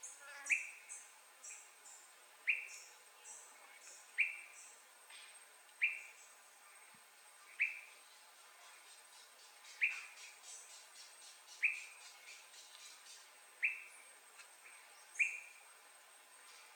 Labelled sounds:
Swainson's Thrush (Catharus ustulatus)
- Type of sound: call